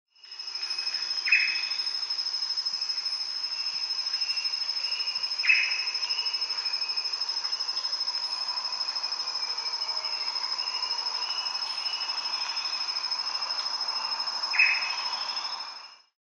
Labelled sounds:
Black-faced Antthrush (Formicarius analis)
- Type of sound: call
- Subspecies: panamensis
- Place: Plantation trail, Panama
- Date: 2015-02-21 5:30